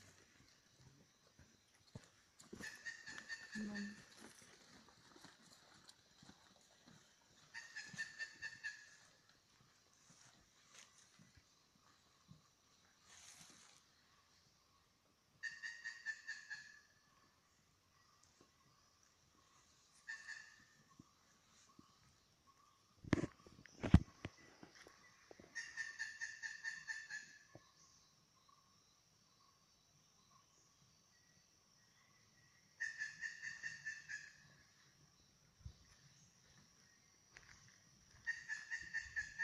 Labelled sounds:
White-bellied Treepie (Dendrocitta leucogastra)
- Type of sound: call